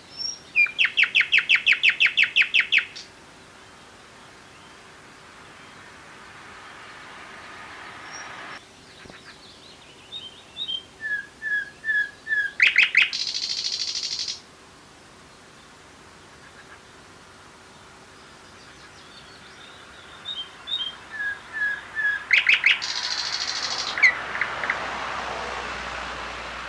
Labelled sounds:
Thrush Nightingale (Luscinia luscinia)
- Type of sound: song